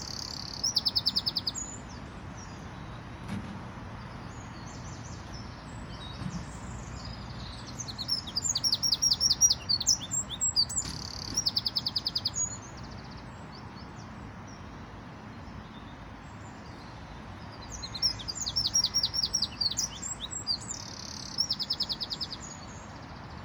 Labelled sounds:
Eurasian Wren (Troglodytes troglodytes)
- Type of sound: song